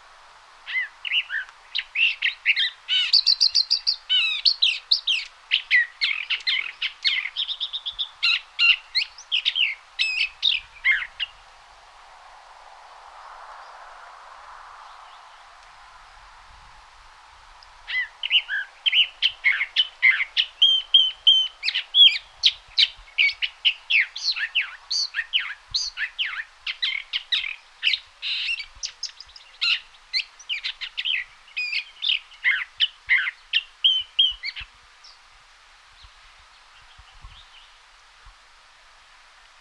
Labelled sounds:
California Thrasher (Toxostoma redivivum)
- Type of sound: song